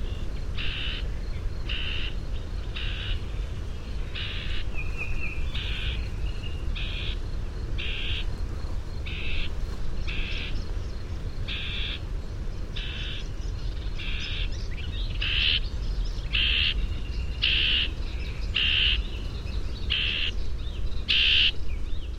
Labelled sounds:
Common Whitethroat (Curruca communis)
- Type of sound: alarm call